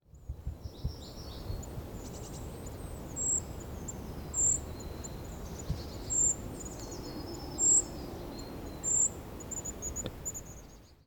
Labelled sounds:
Eurasian Treecreeper (Certhia familiaris)
- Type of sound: call
- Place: Stockholm, Stockholm Municipality, Stockholm County, Sweden
- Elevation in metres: 20
- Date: 2023-02-13 10:30
- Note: Quiet calls from feeding bird